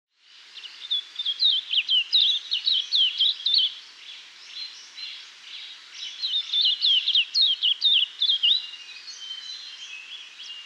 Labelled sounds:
Southern Yellow White-eye (Zosterops anderssoni)
- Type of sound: song
- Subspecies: stierlingi
- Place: Magamba forest reserve, Tanga, Tanzania
- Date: 2019-11-03 05:30